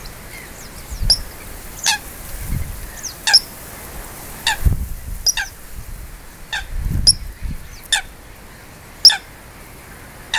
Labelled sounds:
Eurasian Coot (Fulica atra)